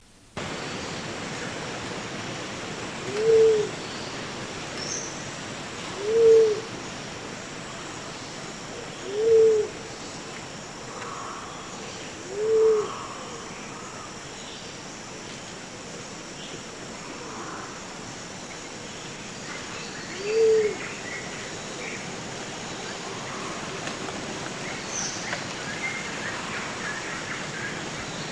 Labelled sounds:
Wallace's Fruit Dove (Ptilinopus wallacii)
- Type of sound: song
- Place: Kai Besar, Indonesia
- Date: 1998-03-24
- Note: Previously published on AVoCet as AV5562. Certainty: slightly less than 100%. ID determined by: mournful whistle, bird not seen calling. GPS: Estimate from Google Earth. Habitat: old secondary forest